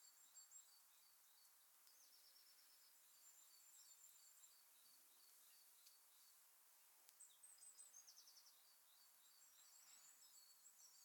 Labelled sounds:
Common Firecrest (Regulus ignicapilla)